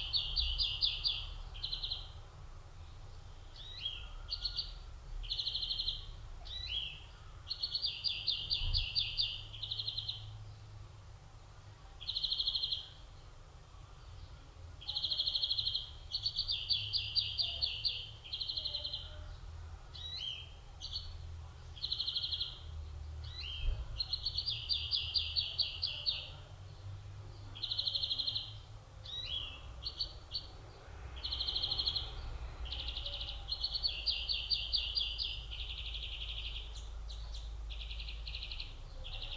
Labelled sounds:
European Greenfinch (Chloris chloris)
- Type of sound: song